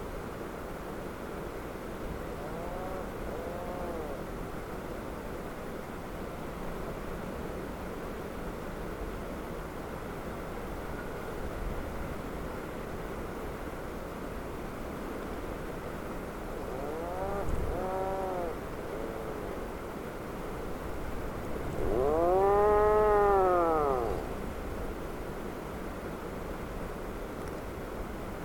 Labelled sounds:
Atlantic Puffin (Fratercula arctica)
- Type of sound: call